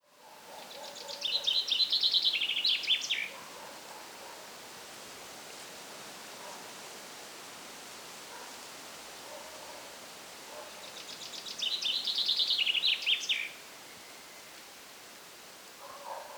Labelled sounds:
Common Chaffinch (Fringilla coelebs)
- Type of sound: song
- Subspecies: coelebs
- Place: Marnaves, Tarn, Occitanie, France
- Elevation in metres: 440
- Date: 2017-07-23 12:45